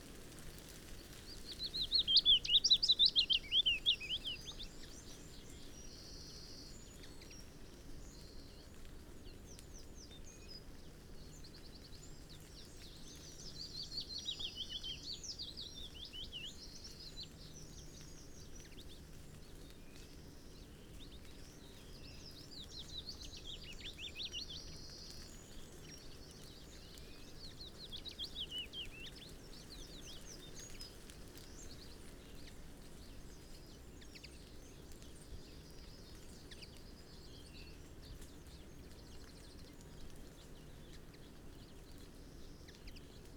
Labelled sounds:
Willow Warbler (Phylloscopus trochilus)
- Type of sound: song
- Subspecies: trochilus
- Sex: male
- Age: adult
- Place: Ryedale District, (near Weaverthorpe), North Yorkshire, England, United Kingdom
- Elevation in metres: 90
- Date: 2020-06-14 08:02
- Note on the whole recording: Willow warbler song ... dpa 4060s in parabolic to MixPre3 ... not edited ... background noise ... moisture falling from trees